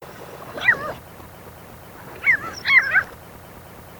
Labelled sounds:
Parasitic Jaeger (Stercorarius parasiticus)
- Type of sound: alarm call
- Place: Kustavi, Southwest Finland, Finland
- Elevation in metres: 0
- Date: 2012-07-08 07:00